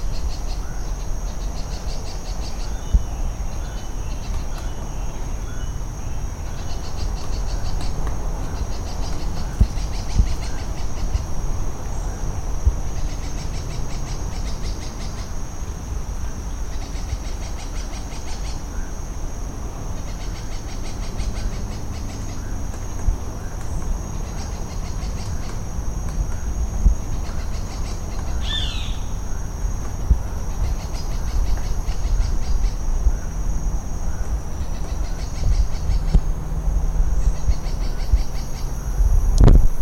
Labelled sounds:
Guayaquil Woodpecker (Campephilus gayaquilensis)
- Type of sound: alarm call